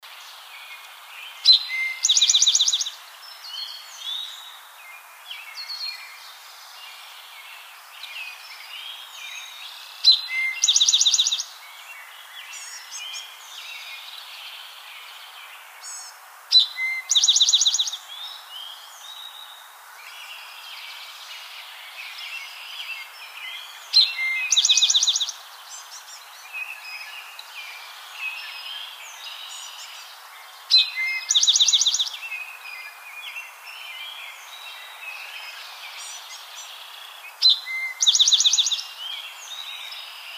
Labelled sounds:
Eastern Towhee (Pipilo erythrophthalmus)
- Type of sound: song
- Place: Elsen's Hill, DuPage County, Illinois, United States
- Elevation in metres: 240
- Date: 2016-05-06 06:39